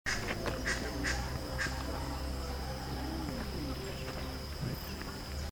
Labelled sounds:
Band-backed Wren (Campylorhynchus zonatus)
- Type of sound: song
- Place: Tibacuy, Cuchilla del Quinini, Cundinamarca, Colombia
- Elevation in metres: 1500
- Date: 2011-08-15 08:00